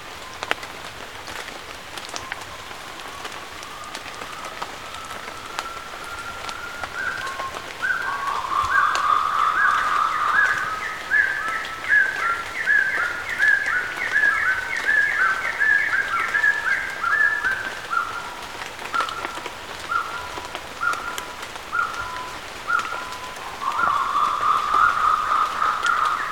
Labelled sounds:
White-cheeked Partridge (Arborophila atrogularis)
- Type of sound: song
- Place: Digboi, Tinsukia District, Assam, India
- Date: 1998-01-02